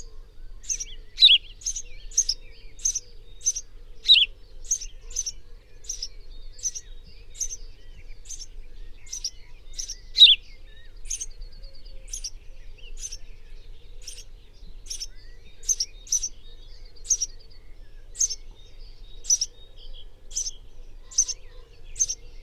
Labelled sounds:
Eurasian Tree Sparrow (Passer montanus)
- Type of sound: call